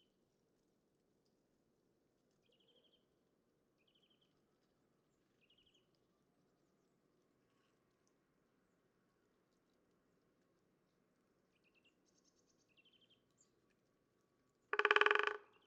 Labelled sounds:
Great Spotted Woodpecker (Dendrocopos major)
- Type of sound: drumming